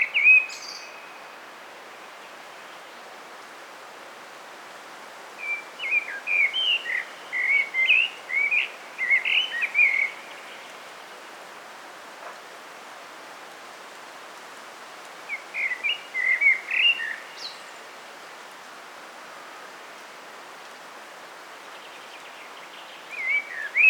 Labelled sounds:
Common Blackbird (Turdus merula)
- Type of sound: song